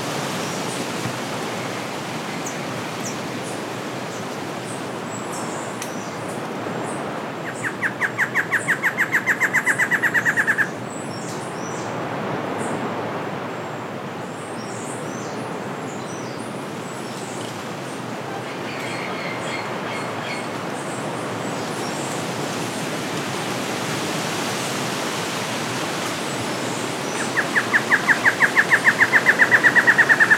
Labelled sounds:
Barred Antshrike (Thamnophilus doliatus)